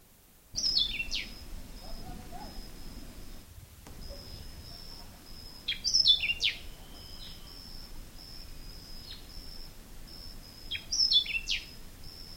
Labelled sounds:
Orange-billed Nightingale-Thrush (Catharus aurantiirostris)
- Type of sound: song
- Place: Ocaña, Agua de la Virgen, Cerro de la virgen, Norte de Santander, Colombia
- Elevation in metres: 1600
- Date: 2005-07-27 15:54
- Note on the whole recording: Cantando desde el Chusque